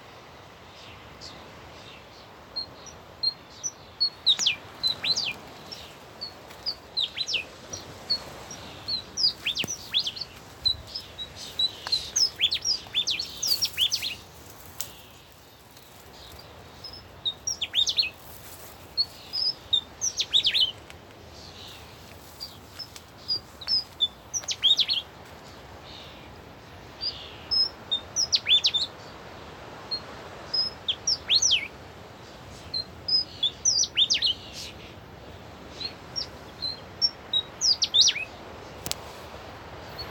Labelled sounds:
Rufous Bristlebird (Dasyornis broadbenti)